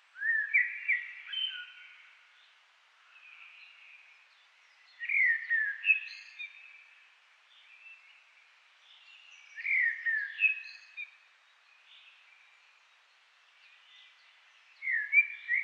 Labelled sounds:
Common Blackbird (Turdus merula)
- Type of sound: song